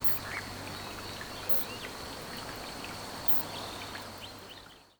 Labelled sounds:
Large Speckled Bush-cricket (Isophya pyrenaea)
- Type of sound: calling song
- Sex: male
- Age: adult
- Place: Rochefort-Samson, Drôme, Rhône-Alpes, France
- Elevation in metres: 380
- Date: 2015-06-18 20:50